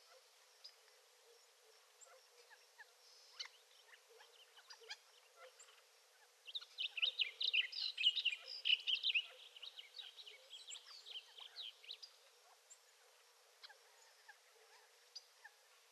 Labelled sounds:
Blue Grosbeak (Passerina caerulea)
- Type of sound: song